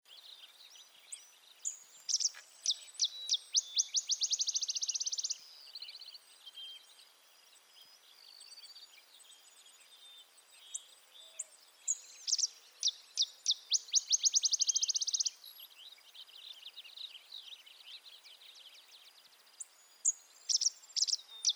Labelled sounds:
Botteri's Sparrow (Peucaea botterii)
- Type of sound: song
- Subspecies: arizonae
- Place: Buenos Aires National Wildlife Refuge, Pima County, Arizona, United States
- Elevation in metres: 1000
- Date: 2010-08-11 05:44